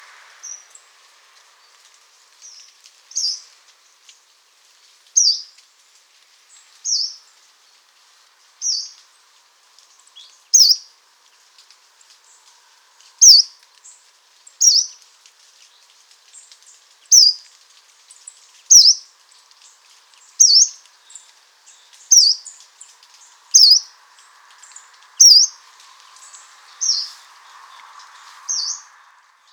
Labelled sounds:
Yellow-browed Warbler (Phylloscopus inornatus)
- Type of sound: call, short call
- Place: Audinghen, Pas-de-Calais, Hauts-de-France, France
- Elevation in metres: 60
- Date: 2020-10-03 07:30